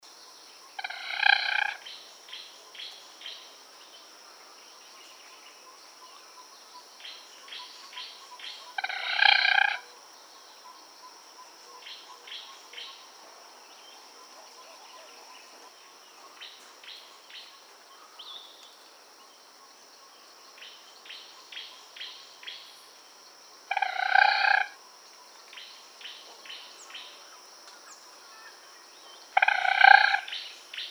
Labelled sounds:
African Broadbill (Smithornis capensis)
- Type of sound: song
- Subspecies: cryptoleucus
- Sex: male
- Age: adult
- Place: Jozini Local Municipality (near Phosheni), North Uthungulu, KwaZulu-Natal, South Africa
- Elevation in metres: 40
- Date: 1963-09-16 07:00